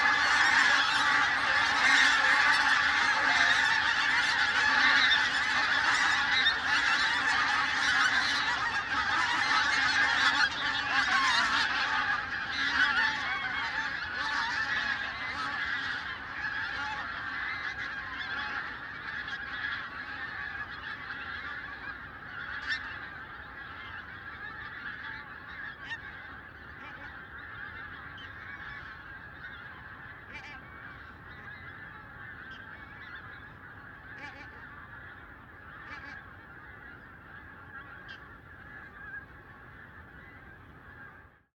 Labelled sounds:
Pink-footed Goose (Anser brachyrhynchus)
- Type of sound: flight call